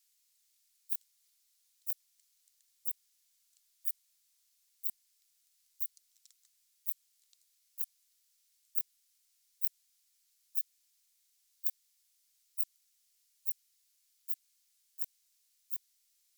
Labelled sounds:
Sickle-bearing Bush-cricket (Phaneroptera falcata)